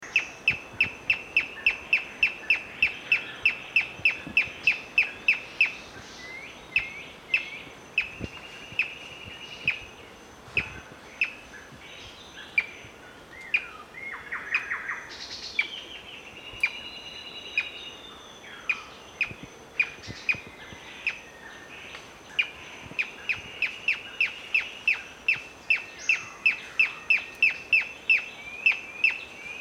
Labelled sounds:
Blue-necked Jacamar (Galbula cyanicollis)
- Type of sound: call
- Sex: male
- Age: adult
- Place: Parauapebas, State of Pará, Brazil
- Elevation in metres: 700
- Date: 2020-10-23 06:30